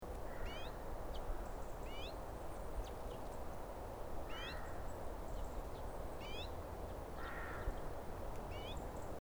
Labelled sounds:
Lesser Redpoll (Acanthis cabaret)
- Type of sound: call
- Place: Rutland, England, United Kingdom
- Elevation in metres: 110
- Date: 2022-12-07 10:30
- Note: Calls from bird perched in birch by path